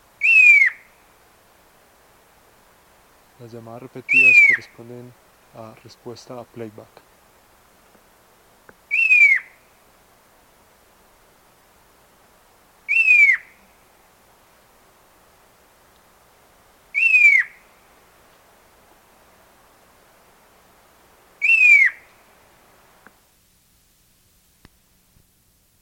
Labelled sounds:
Ocellated Tapaculo (Acropternis orthonyx)